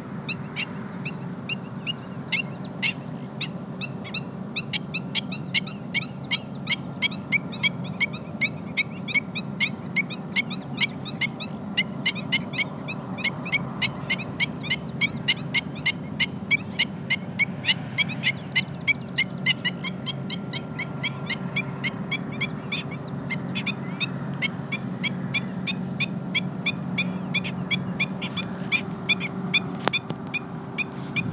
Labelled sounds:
Black-winged Stilt (Himantopus himantopus)
- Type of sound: call